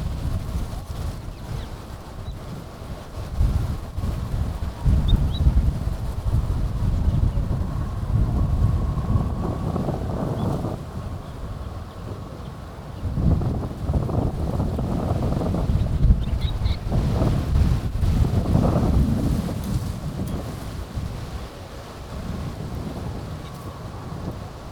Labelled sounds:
Scissor-tailed Kite (Chelictinia riocourii)
- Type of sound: call